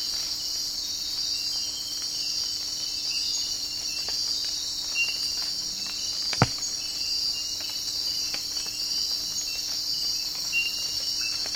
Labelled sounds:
Spectacled Owl (Pulsatrix perspicillata)